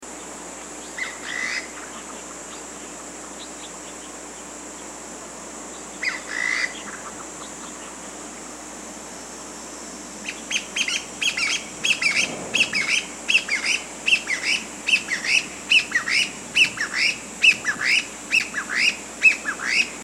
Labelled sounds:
Taiwan Bamboo Partridge (Bambusicola sonorivox)
- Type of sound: call
- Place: Sanzhi Distrct, New Taipei City, Taiwan
- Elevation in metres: 300
- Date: 2018-07-19 15:00